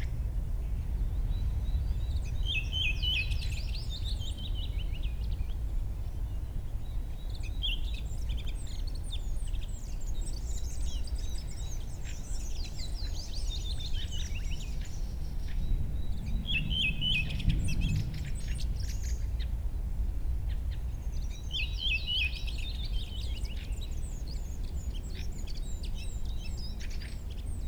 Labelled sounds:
Redwing (Turdus iliacus)
- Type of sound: song